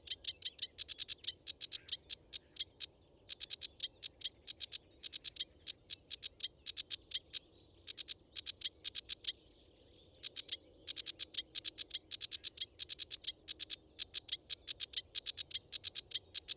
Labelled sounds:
Sedge Warbler (Acrocephalus schoenobaenus)
- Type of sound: song